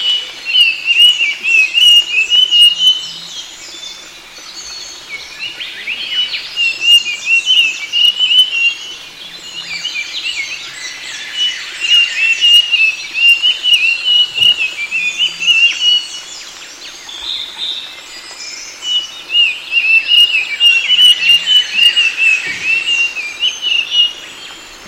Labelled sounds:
Blue-fronted Blue Flycatcher (Cyornis hoevelli)
- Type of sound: song